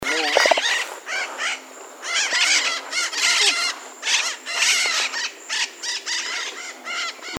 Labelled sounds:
Red-shouldered Macaw (Diopsittaca nobilis)
- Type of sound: flight call
- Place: Sabakoe Rd, Suriname
- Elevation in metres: 20
- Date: 2011-03-15 10:25